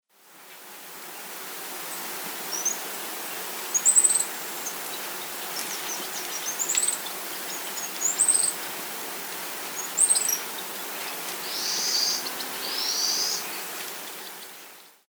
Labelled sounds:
White-banded Tyrannulet (Mecocerculus stictopterus)
- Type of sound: call, song
- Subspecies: stictopterus
- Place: Esmeraldas: Cayapachupa, Cordillera de Toisán, Cotacachi-Cayapas Ecological Reserve, Ecuador
- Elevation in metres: 3100
- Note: Moore et al. 2013: Bird Sounds of Ecuador DVD Family group with juveniles